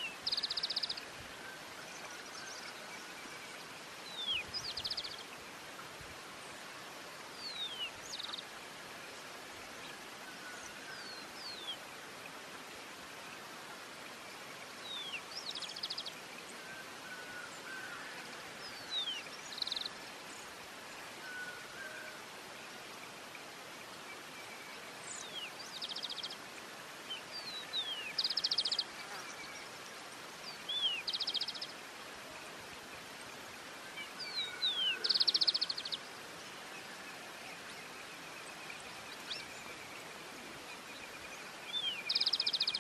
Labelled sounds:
Rufous-collared Sparrow (Zonotrichia capensis)
- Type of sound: song